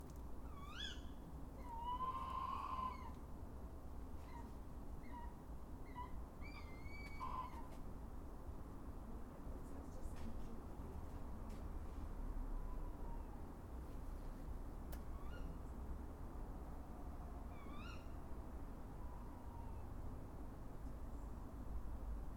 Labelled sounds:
Tawny Owl (Strix aluco)
- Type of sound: call, song
- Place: Great Britain (near London), Greater London, England, United Kingdom
- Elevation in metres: 70
- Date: 2020-08-06 21:35